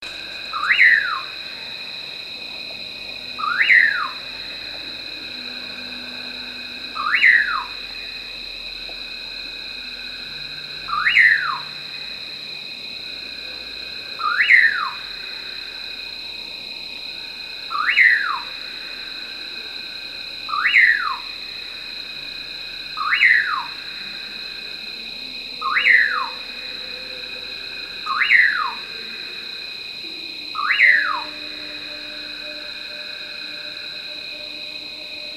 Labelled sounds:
Pauraque (Nyctidromus albicollis)
- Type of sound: song
- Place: Reserva Natural Privada Chajbaoc, Alta Verapaz, Guatemala
- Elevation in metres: 1300
- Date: 2015-04-05 18:30